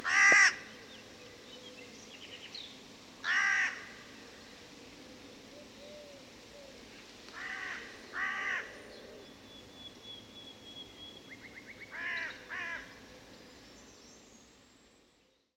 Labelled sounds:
Carrion Crow (Corvus corone)
- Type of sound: call
- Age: adult
- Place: Arrondissement de Toulouse (near Cornebarrieu), Haute-Garonne, Occitanie, France
- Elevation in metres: 160
- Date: 2023-05-01 08:04
- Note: In the wind